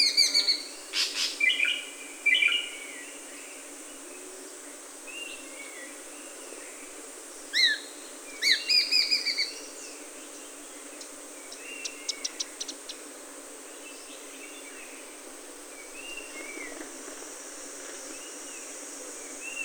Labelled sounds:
Bronzed Drongo (Dicrurus aeneus)
- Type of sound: call